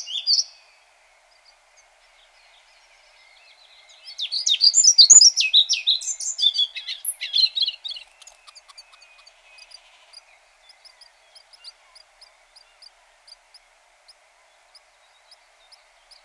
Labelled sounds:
European Pied Flycatcher (Ficedula hypoleuca)